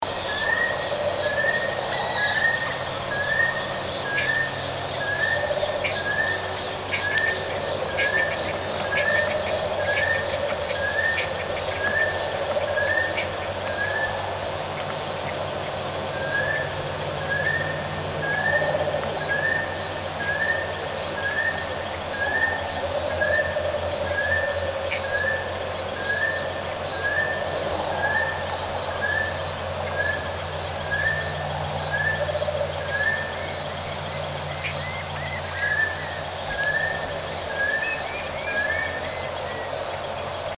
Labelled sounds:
Uniform Crake (Amaurolimnas concolor)
- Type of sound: song
- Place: Bocaina, São Paulo, Brazil
- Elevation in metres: 440
- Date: 2021-02-04 19:00